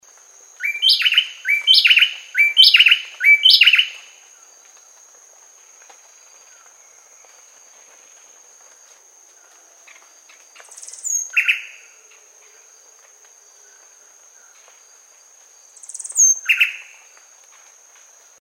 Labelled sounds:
Bay Wren (Cantorchilus nigricapillus)
- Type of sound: call, song
- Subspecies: nigricapillus
- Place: Rio Canandé Reserve, Esmeraldas, Ecuador
- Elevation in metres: 400
- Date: 2004-10-18 09:30